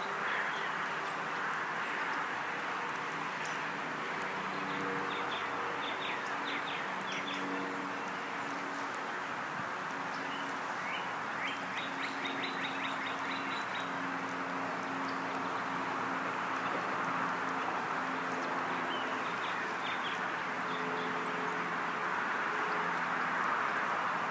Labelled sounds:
Northern Cardinal (Cardinalis cardinalis)
- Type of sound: song